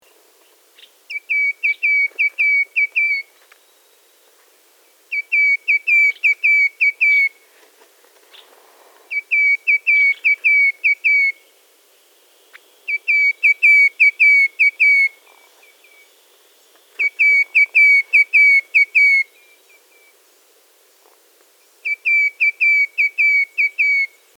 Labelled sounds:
Black-crested Titmouse (Baeolophus atricristatus)
- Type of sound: song
- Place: Boot Springs Trail, Big Bend National Park, Brewster Co., Texas, United States
- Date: 2009-05-18 10:00